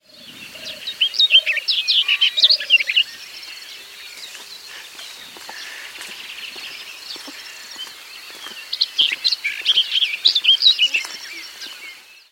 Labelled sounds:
Barred Warbler (Curruca nisoria)
- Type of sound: song
- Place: Erdobenye valley, Tokaj Hills, Hungary
- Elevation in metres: 160
- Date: 2010-05-12 10:00